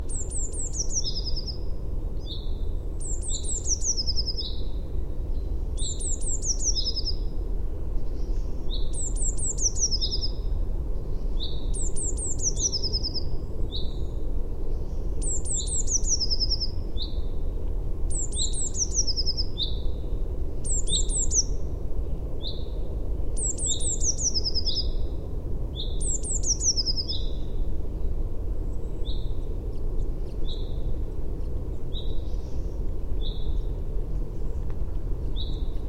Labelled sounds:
Eurasian Blue Tit (Cyanistes caeruleus)
- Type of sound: Song
- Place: Tyresta National Park, Sweden
- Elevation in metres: 20
- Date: 2012-04-01
- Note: Bird singing from birch tree